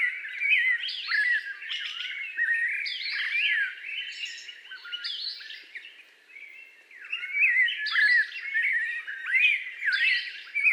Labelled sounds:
Rufous-backed Thrush (Turdus rufopalliatus)